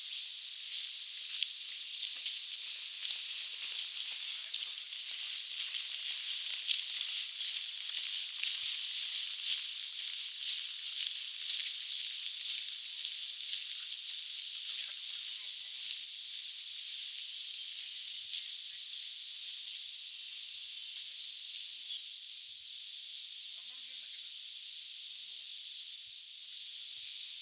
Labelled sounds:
Manipur Fulvetta (Fulvetta manipurensis)
- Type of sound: call
- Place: Lower Dibang Valley (near 11 K.M. Point), East Division, Arunachal Pradesh, India
- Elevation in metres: 2400
- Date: 2024-02-08 10:00